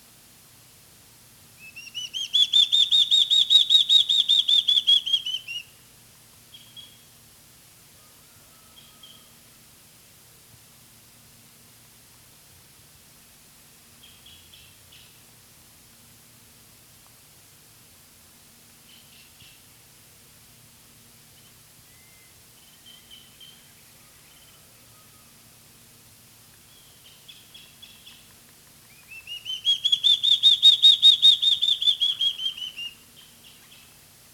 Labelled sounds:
Large-tailed Antshrike (Mackenziaena leachii)
- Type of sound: song